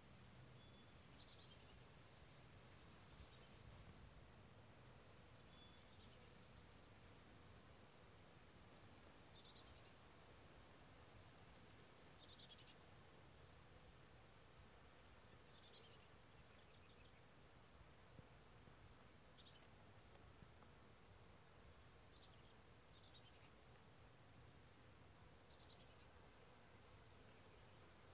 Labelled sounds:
Carolina Chickadee (Poecile carolinensis)